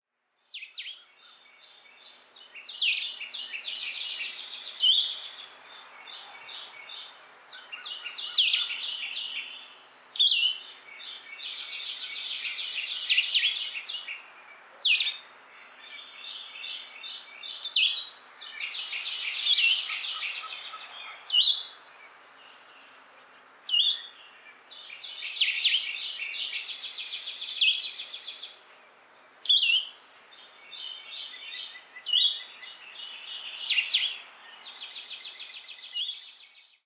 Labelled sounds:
Blue-headed Vireo (Vireo solitarius)
- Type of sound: song
- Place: Skidaway Island, Chatham County, GA USA, United States
- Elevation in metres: 0
- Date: 2023-04-12 10:00